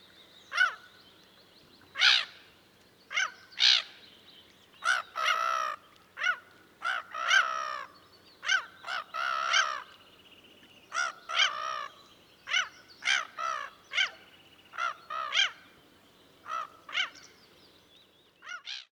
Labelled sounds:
Black-headed Gull (Chroicocephalus ridibundus)
- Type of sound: song